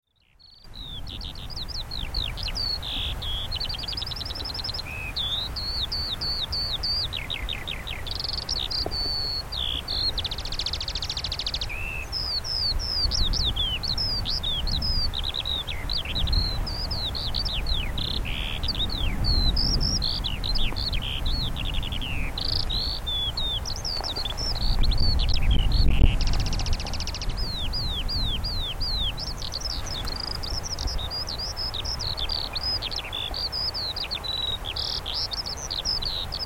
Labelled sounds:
Eurasian Skylark (Alauda arvensis)
- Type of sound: song
- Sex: male
- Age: adult
- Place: Touriñán, A Coruña, Galicia, Spain
- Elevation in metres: 50
- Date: 2021-03-14 14:00
- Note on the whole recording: Hovering flight song